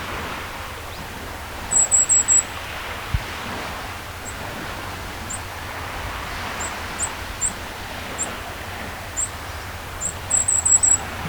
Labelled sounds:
Goldcrest (Regulus regulus)
- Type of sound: call